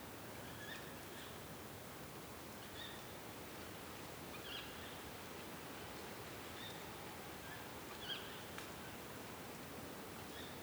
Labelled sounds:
Tawny Owl (Strix aluco)